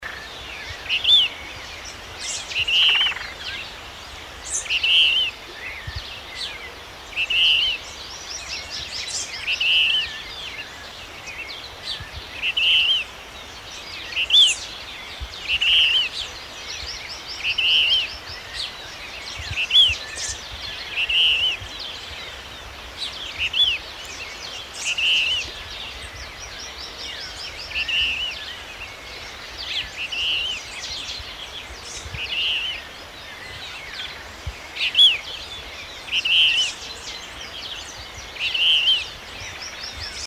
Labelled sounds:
Yellow-bellied Elaenia (Elaenia flavogaster)
- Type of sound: dawn song
- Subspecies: semipagana
- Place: Manabí: Río Ayampe, Ecuador
- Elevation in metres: 50
- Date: 2013-03-14 06:18